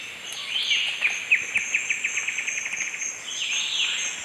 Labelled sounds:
Spot-tailed Antwren (Herpsilochmus sticturus)
- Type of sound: song
- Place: Km 67 area, Bolivar, Venezuela
- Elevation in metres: 100
- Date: 2002-08-03 07:30
- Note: ID certainty 100%. (Archiv. tape 159 side A track 8 seq. C)